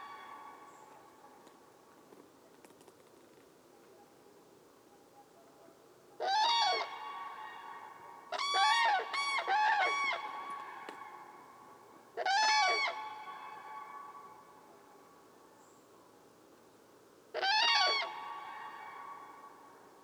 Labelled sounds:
Common Crane (Grus grus)
- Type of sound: call